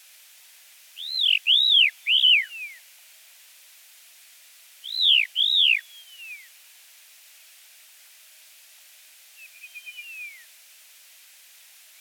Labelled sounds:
Karoo Long-billed Lark (Certhilauda subcoronata)
- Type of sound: song